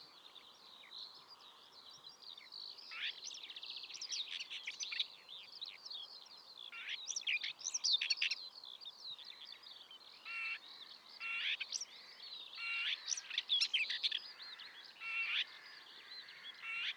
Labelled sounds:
Common Whitethroat (Curruca communis)
- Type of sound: song